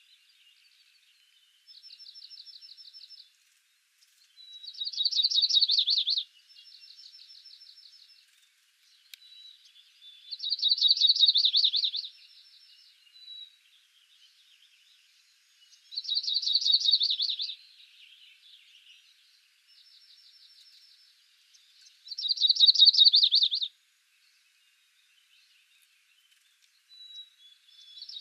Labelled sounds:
Audubon's Warbler (Setophaga auduboni)
- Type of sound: song